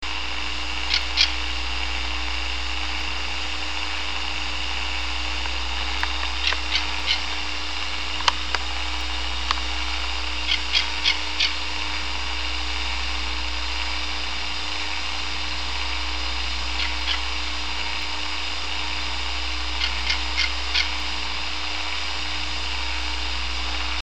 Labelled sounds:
Crested Caracara (Caracara plancus)
- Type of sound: flight call
- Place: Praia do Gamela, Sirinhaém, Pernambuco, Brazil
- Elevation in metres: 0
- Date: 2005-11-12 12:30